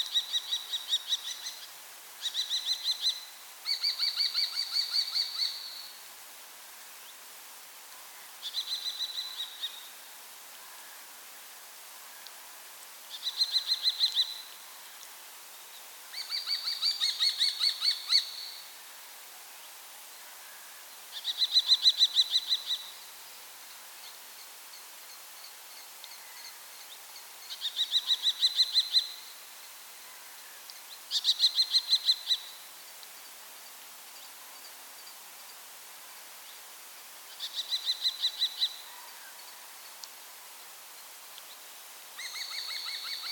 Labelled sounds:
Common Kestrel (Falco tinnunculus)
- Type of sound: call